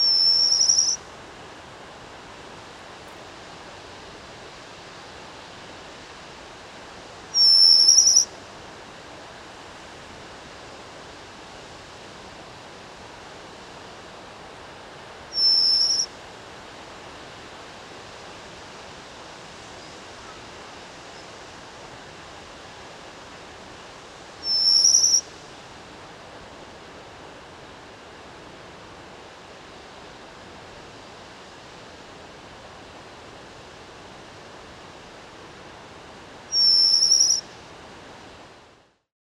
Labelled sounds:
White-capped Redstart (Phoenicurus leucocephalus)